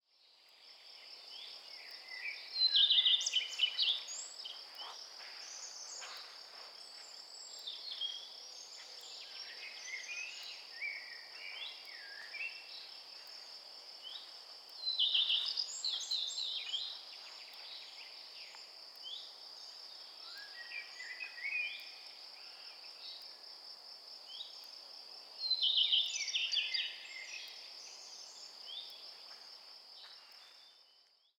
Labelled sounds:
Common Redstart (Phoenicurus phoenicurus)
- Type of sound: song
- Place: Parigné-l'Évêque, Sarthe, Pays de la Loire, France
- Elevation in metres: 90
- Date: 2021-05-19 16:00